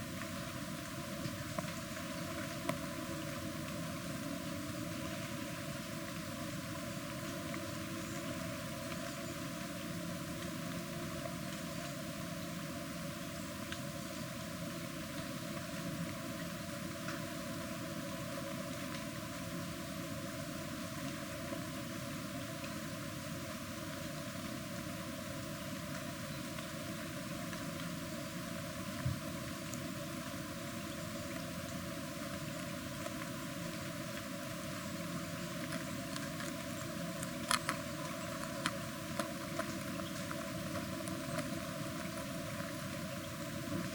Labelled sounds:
Common Blackbird (Turdus merula)